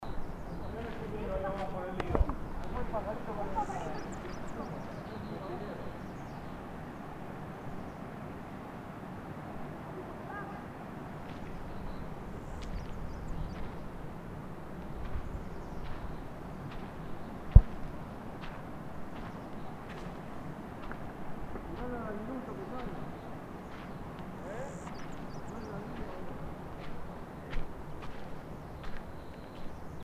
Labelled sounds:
Ash-breasted Sierra Finch (Geospizopsis plebejus)
- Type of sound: song
- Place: Ruta 7 a 21 km al NW de Abra Pampa, Jujuy, Argentina
- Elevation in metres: 3500
- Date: 2012-02-13 12:00